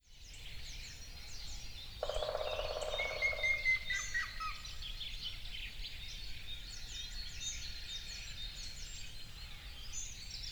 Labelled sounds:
Black Woodpecker (Dryocopus martius)
- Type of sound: drumming
- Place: Groß-Gerau (near Mörfelden-Walldorf), Darmstadt, Hessen, Germany
- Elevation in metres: 110
- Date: 2021-02-21 08:00